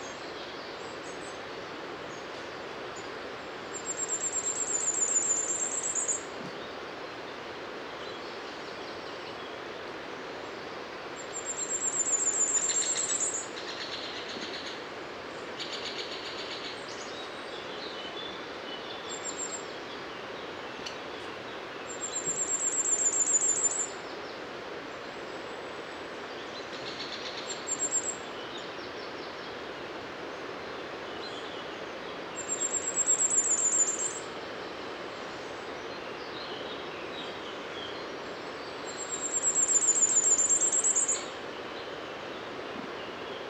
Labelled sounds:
Common Firecrest (Regulus ignicapilla)
- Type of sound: song